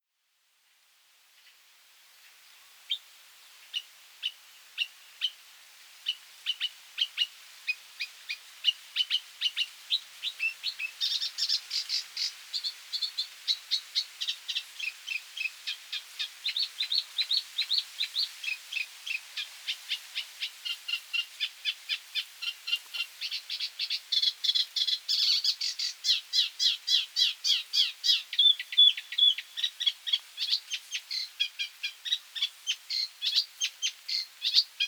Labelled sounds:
Eurasian Reed Warbler (Acrocephalus scirpaceus)
- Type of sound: song
- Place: Torano, TE, Italy
- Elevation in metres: 190
- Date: 2017-06-23 19:00
- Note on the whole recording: In the beginning the bird was mimicking the call of Phoenicurus phoenicurus, but unfortunately I was not quick enough to set up the recorder in time, just a little trace at 0:42